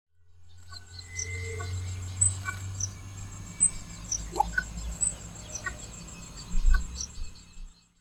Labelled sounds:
Cinnamon Bittern (Ixobrychus cinnamomeus)
- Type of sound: call
- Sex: male
- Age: adult
- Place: Deva Vanta, Anand, Gujarat, India
- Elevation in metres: 30
- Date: 2021-06-19 17:30